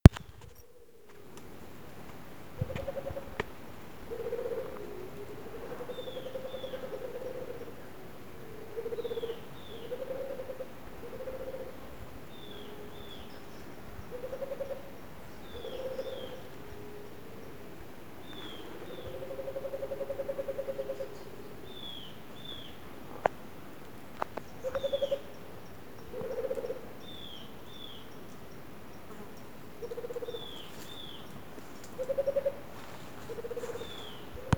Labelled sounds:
Rufous-capped Motmot (Baryphthengus ruficapillus)
- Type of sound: song
- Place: San Ignacio, Argentina
- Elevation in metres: 100
- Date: 2015-08-27 10:30
- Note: Grabación realizada con Samsung Galaxy J7 + RecForgeII; Se observó una bandada de 5 individuos de Baryphtengus ruficapillus moviéndose a unos 7 metros de altura mientras recorrían un sector de estrato medio con abundante proliferación de epífitas (Philodendron bipinnatifidum)